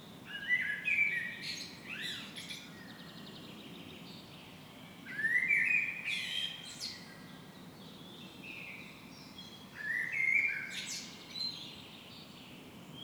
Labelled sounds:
Common Blackbird (Turdus merula)
- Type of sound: song